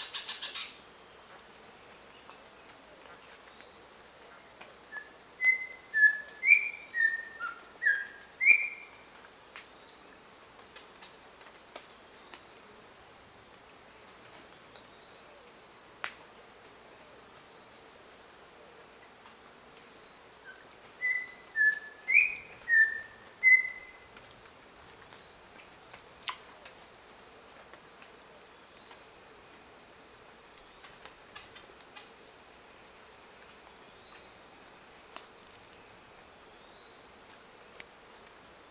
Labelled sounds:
Sooty Ant Tanager (Habia gutturalis)